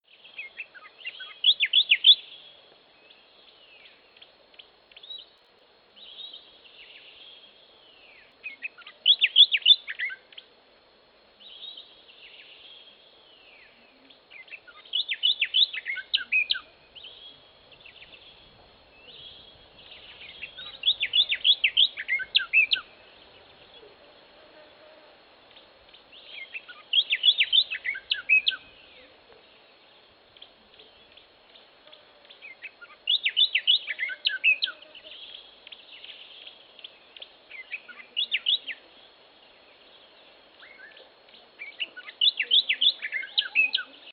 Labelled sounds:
Bush Blackcap (Sylvia nigricapillus)
- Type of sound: song
- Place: Mbona Private Nature Reserve, Wartburg district, KwaZulu-Natal, South Africa
- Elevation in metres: 1300
- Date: 2003-12-27 06:00
- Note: Single bird (same individual as in XC453249, XC453383, XC453384) uttering slightly different song phrases from canopy of 4 m tall tree at edge of mistbelt forest. Original recording analogue; converted to digital. Recording modified slightly, using high pass and low pass filtering, as well as slight amplification. Cicadas 'calling' in the background